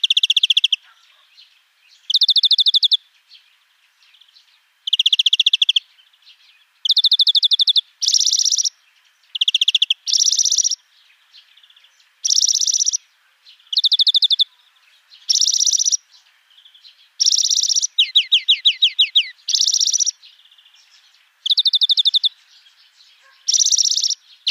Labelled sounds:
European Greenfinch (Chloris chloris)
- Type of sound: song